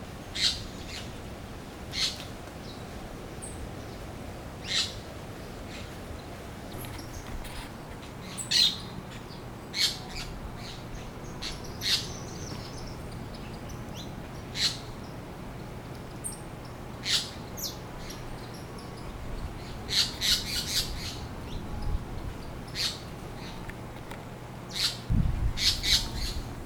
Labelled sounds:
Plain Parakeet (Brotogeris tirica)
- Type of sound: call
- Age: adult
- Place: São Sebastião, Praia da Juréia São Paulo-SP Brasil, Brazil
- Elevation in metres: 10
- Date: 2022-09-27 11:22
- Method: in the hand